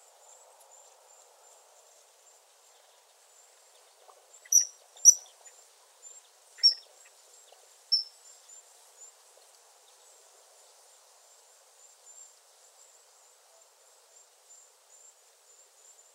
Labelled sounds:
Common Kingfisher (Alcedo atthis)
- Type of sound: call